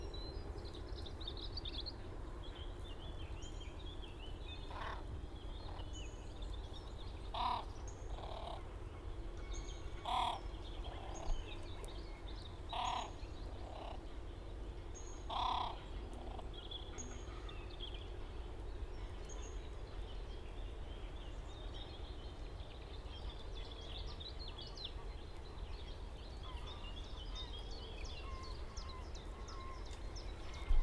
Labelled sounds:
Great Crested Grebe (Podiceps cristatus)
- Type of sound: call
- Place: Great Britain, Somerset, England, United Kingdom
- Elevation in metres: 0
- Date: 2019-04-26 13:54